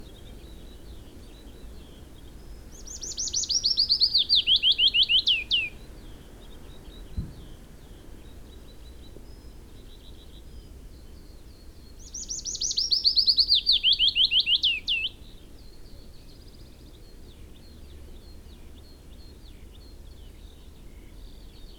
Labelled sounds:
Willow Warbler (Phylloscopus trochilus)
- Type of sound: song
- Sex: male
- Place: Ryedale District (near Helperthorpe), North Yorkshire, England, United Kingdom
- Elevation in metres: 80
- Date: 2012-06-05 08:24